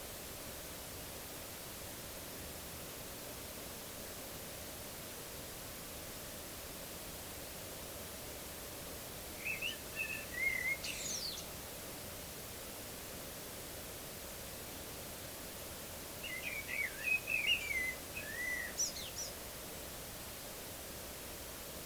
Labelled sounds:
Common Blackbird (Turdus merula)
- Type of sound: song